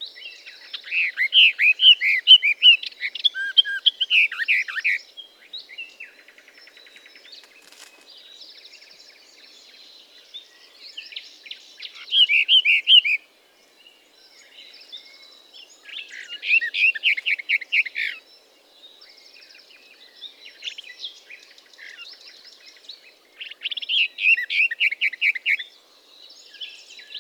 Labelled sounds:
Western Orphean Warbler (Curruca hortensis)
- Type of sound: song